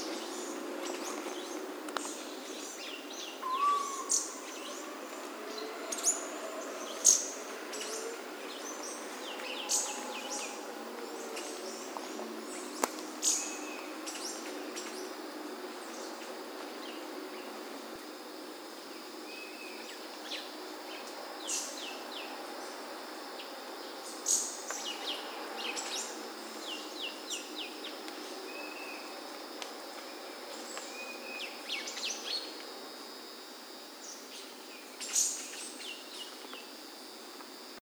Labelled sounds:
Yellow-green Grosbeak (Caryothraustes canadensis)
- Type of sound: call